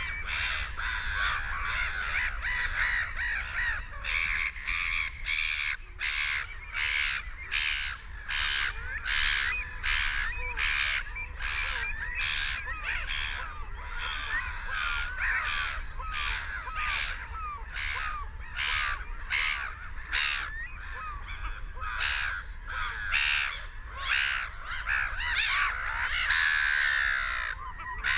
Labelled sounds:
Black-headed Gull (Chroicocephalus ridibundus)